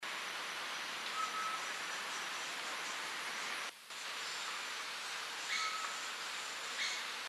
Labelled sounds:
Solitary Tinamou (Tinamus solitarius)
- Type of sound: song
- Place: Estação Ecológica de Murici, Murici, Alagoas, Brazil
- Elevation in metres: 550
- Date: 2019-02-24 13:42